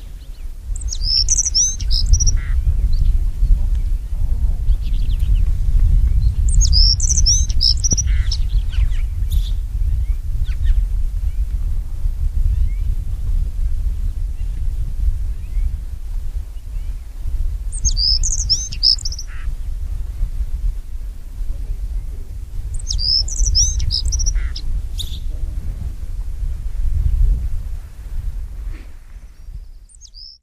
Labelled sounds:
Kozlov's Accentor (Prunella koslowi)
- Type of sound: song